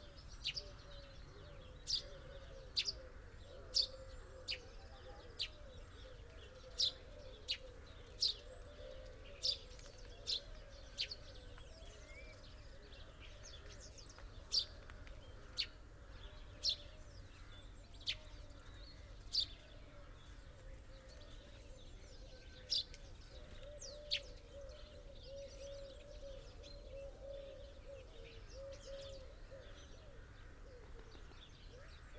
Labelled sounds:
Eurasian Tree Sparrow (Passer montanus)
- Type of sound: call